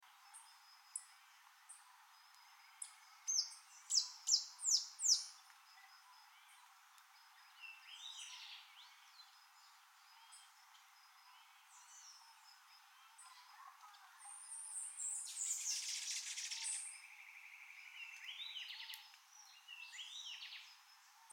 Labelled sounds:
Rusty-crowned Ground Sparrow (Melozone kieneri)
- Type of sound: call, song
- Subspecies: rubricata
- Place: Rancho Tierra Colorada, Mexico
- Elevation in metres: 800
- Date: 2021-09-21 09:30